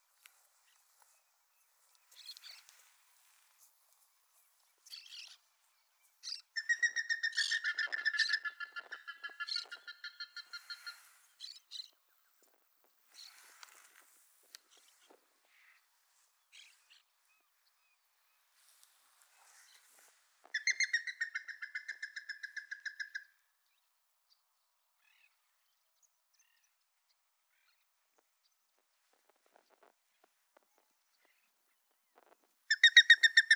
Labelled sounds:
Plumbeous Ibis (Theristicus caerulescens)